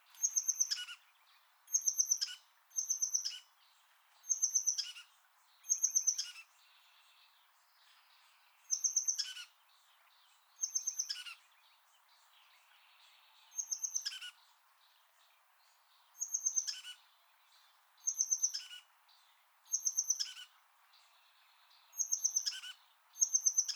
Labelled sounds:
Oak Titmouse (Baeolophus inornatus)